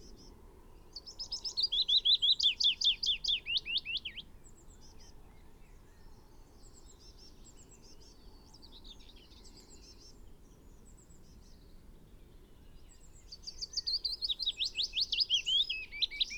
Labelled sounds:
Willow Warbler (Phylloscopus trochilus)